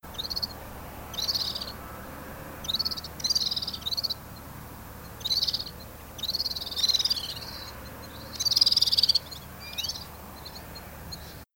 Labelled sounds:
Red-fronted Serin (Serinus pusillus)
- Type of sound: alarm call, call, flight call, song
- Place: Yahyalı, Kayseri, Turkey
- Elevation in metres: 1700
- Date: 2018-06-03 11:00